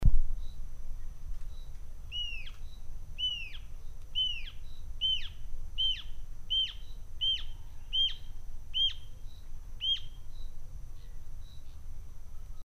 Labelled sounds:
Rufous-tailed Jacamar (Galbula ruficauda)
- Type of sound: song
- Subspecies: brevirostris
- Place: San Isidro (Predio Corponor), vereda El Tabiro, San Cayetano, Norte de Santander, Colombia
- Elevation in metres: 380
- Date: 2009-12-16 06:30
- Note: BSA 739